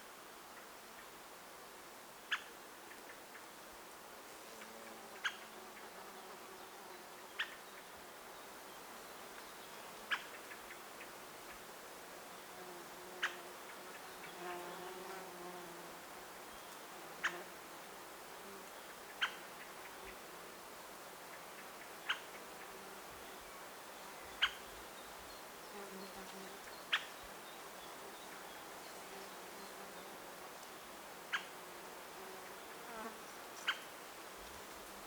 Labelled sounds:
White-backed Woodpecker (Dendrocopos leucotos)
- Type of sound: call